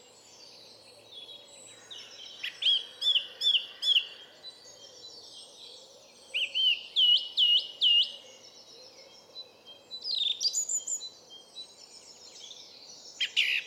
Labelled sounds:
Song Thrush (Turdus philomelos)
- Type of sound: song